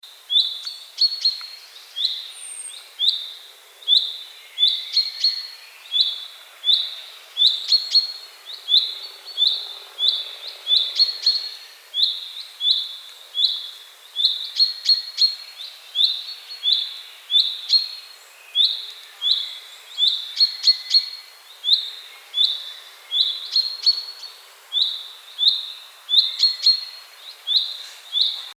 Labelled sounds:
Common Chaffinch (Fringilla coelebs)
- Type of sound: call
- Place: Naturpark Stromberg-Heuchelberg, Baden-Württemberg, Germany
- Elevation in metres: 340
- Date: 2014-04-12 19:30